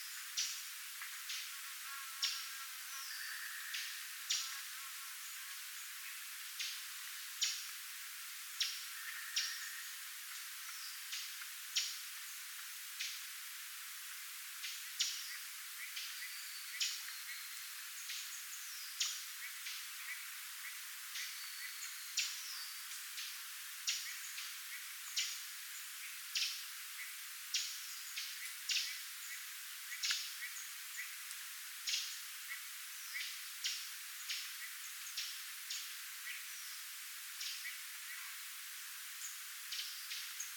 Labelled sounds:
Evergreen Forest Warbler (Bradypterus lopezi)
- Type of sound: call
- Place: Dibililo camp, daily trips from camp, Mafwemiro forest, Mpwapwa, Dodoma Region, Tanzania
- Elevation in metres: 1900
- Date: 2019-06-03 12:08